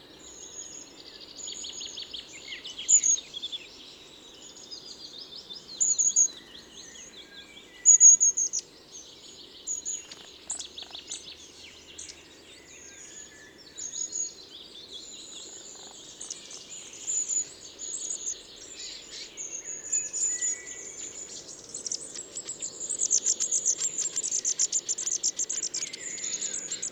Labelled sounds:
Long-tailed Tit (Aegithalos caudatus)
- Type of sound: call